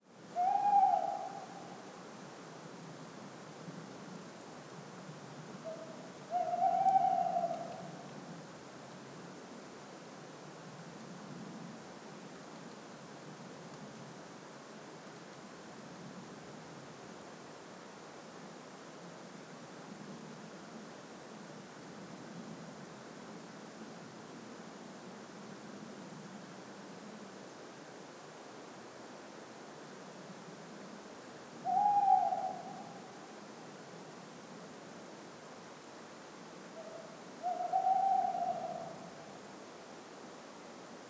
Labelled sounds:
Tawny Owl (Strix aluco)
- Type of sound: song
- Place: Le Malzieu-Forain, Lozère, Occitanie, France
- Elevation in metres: 1400
- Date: 2021-02-13 20:10
- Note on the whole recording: High-pass filtered (250Hz, 6dB). d100 + em272 clippy stereo